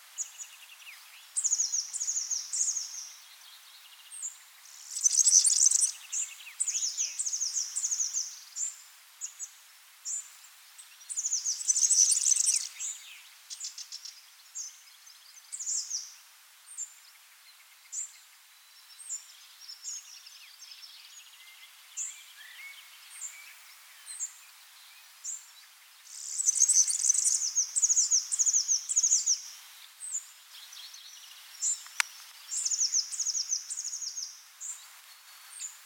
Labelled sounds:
European Serin (Serinus serinus)
- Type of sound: song